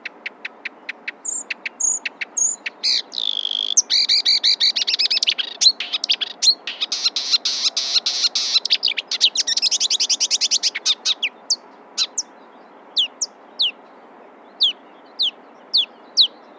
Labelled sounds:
Marsh Warbler (Acrocephalus palustris)
- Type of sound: song